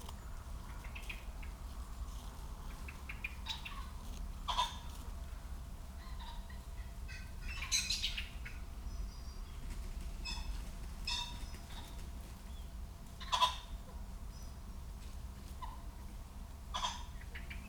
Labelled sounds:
Common Pheasant (Phasianus colchicus)